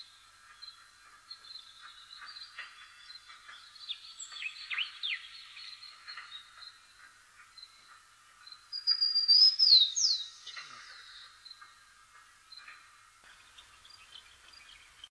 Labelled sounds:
Yellow Cardinal (Gubernatrix cristata)
- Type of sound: song